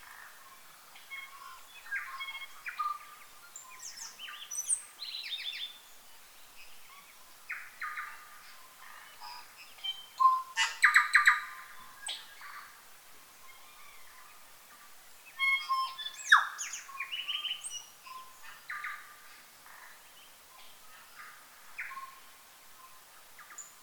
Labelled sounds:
Tui (Prosthemadera novaeseelandiae)
- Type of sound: song